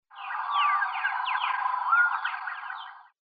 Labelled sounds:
Niceforo's Wren (Thryophilus nicefori)
- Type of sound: song
- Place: Barrio El Poblado (alrededores de San Gil), Vereda Buenos Aires, municipio San Gil, Santander, Colombia
- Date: 2000-03-07